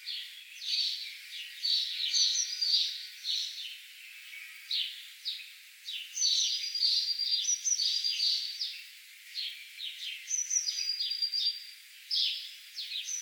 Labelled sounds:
Eurasian Blue Tit (Cyanistes caeruleus)
- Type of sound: song